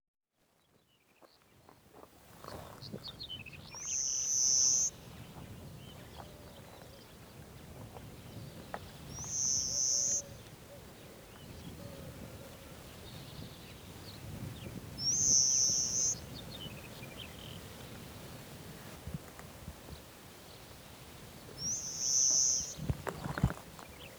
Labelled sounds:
Pale Rockfinch (Carpospiza brachydactyla)
- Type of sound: song
- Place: Birecik, Şanlıurfa, Turkey
- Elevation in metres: 750
- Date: 2023-05-10 07:00